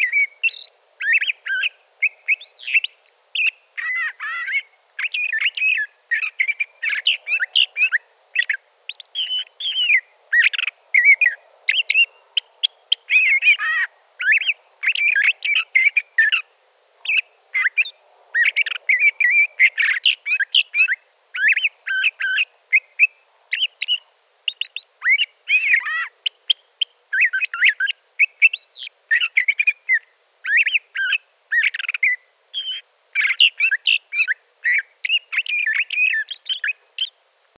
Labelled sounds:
LeConte's Thrasher (Toxostoma lecontei)
- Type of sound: song